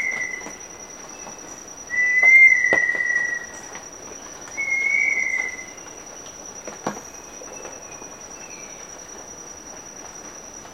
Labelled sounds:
Little Tinamou (Crypturellus soui)
- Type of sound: song